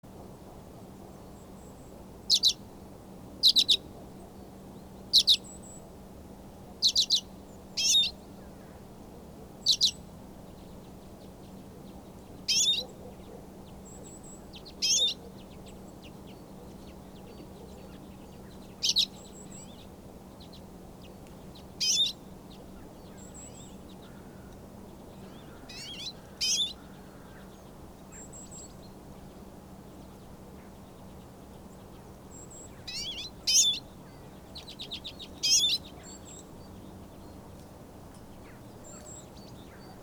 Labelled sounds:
Common Redpoll (Acanthis flammea)
- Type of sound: call
- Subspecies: flammea
- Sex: female
- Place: Cheboksary, gorod Cheboksary, Республика Чувашская - Чувашия, Russian Federation
- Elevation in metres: 190
- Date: 2018-01-19 09:30